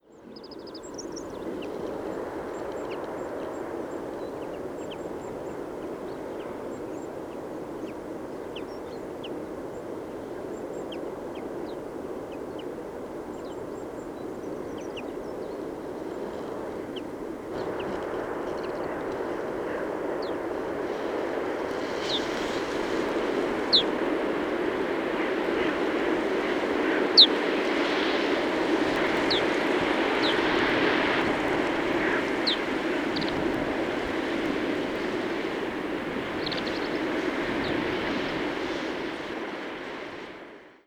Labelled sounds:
Lapland Longspur (Calcarius lapponicus)
- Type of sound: flight call
- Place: Armorique Natural Regional Park (near Ouessant), Finistère, Bretagne, France
- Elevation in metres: 30
- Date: 2018-11-01 09:00